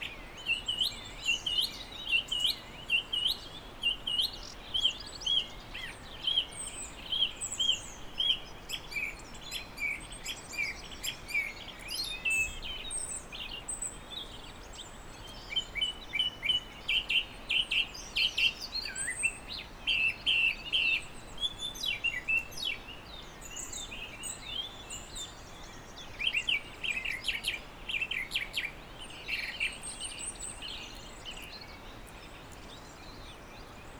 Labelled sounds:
Song Thrush (Turdus philomelos)
- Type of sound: song